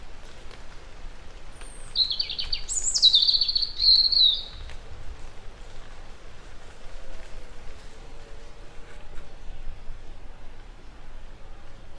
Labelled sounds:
European Robin (Erithacus rubecula)
- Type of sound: song
- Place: Gmina Jaśliska (near Zawadka Rymanowska), krośnieński, Województwo podkarpackie, Poland
- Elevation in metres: 700
- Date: 2018-06-28 13:00
- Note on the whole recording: young beech forest